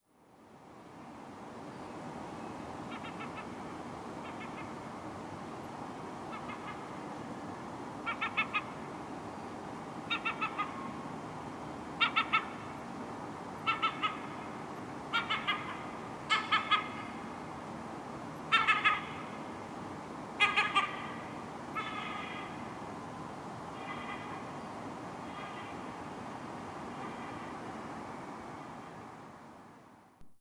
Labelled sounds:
Lesser Black-backed Gull (Larus fuscus)
- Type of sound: call, flight call
- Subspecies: fuscus
- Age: adult
- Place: Stockholm, Stockholm Municipality, Stockholms län, Sweden
- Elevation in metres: 40
- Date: 2021-04-25 06:30
- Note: Adult Baltic Gull flight calls